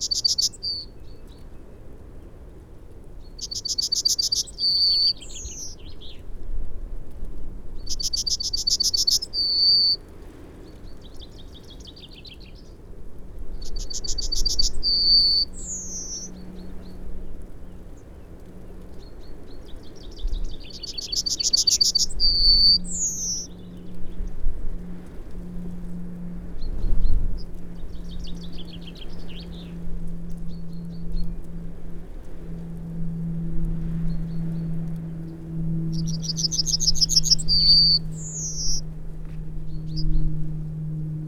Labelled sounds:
Yellowhammer (Emberiza citrinella)